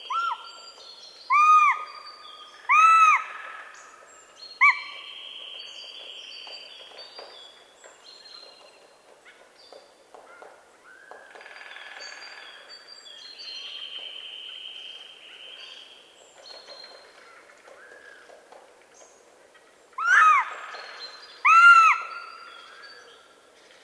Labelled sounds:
Northern Goshawk (Accipiter gentilis)
- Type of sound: begging call